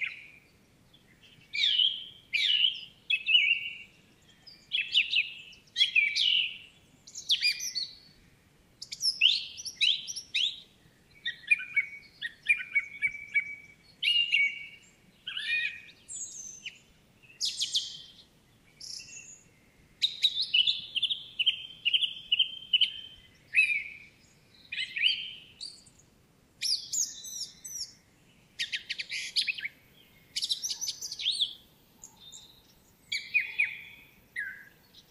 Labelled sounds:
Song Thrush (Turdus philomelos)
- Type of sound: song